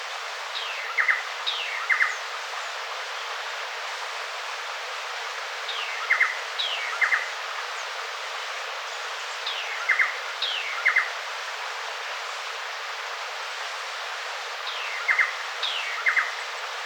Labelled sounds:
Moustached Wren (Pheugopedius genibarbis)
- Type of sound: song
- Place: Boa Nova, Wet Forest, state of Bahia, Brazil
- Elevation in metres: 700
- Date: 2004-09-16 00:00